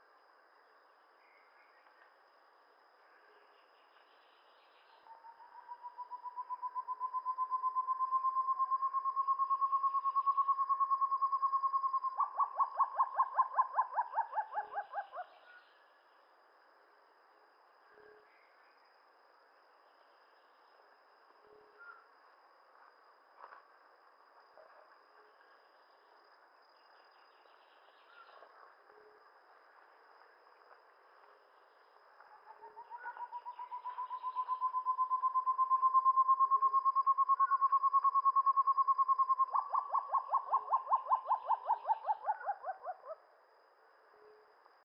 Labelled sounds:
Short-tailed Antthrush (Chamaeza campanisona)
- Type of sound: song